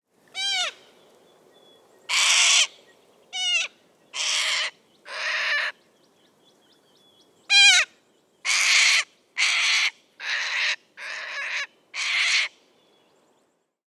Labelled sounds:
Little Corella (Cacatua sanguinea)
- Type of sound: call
- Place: Paroo Darling National Park, New South Wales, Australia
- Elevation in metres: 120
- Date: 2021-10-02 08:00